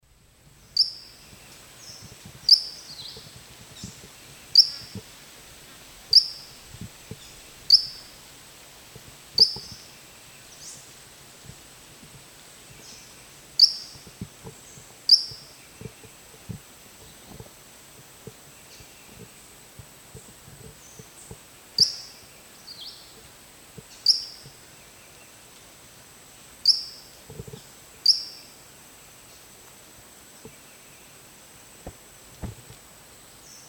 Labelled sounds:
Black-capped Pygmy Tyrant (Myiornis atricapillus)
- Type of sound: call
- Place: Pipeline Road, Panama
- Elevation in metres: 70
- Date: 2012-03-17